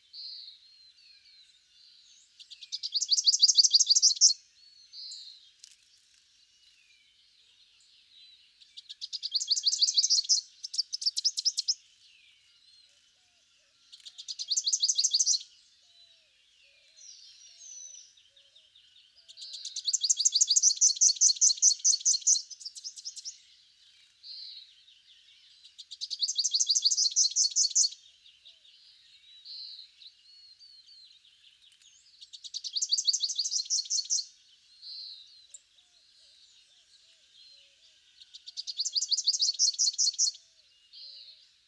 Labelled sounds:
Rufous-capped Warbler (Basileuterus rufifrons)
- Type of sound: song